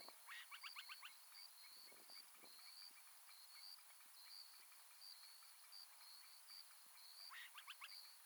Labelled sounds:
Burrowing Owl (Athene cunicularia)
- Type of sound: alarm call
- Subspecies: hypugaea
- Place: Privanzas Los Mochis Ahome, Sinaloa, Mexico
- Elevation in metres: 10
- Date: 2019-08-05 07:30
- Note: grabado con celular moto g5 y RecforgeII